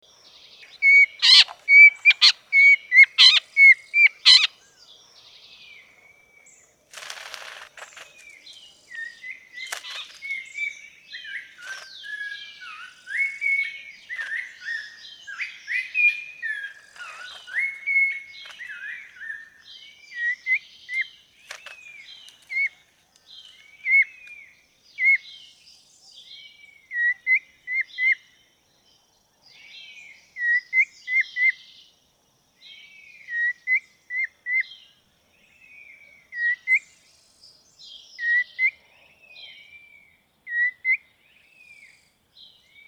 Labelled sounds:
Audubon's Oriole (Icterus graduacauda)
- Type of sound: call, song
- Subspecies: dickeyae
- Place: Volcan Nieve, Jalisco, Mexico
- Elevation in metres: 3000
- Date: 2016-06-10 06:55
- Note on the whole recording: calls and song from the same bird as in XC330588, in response to playback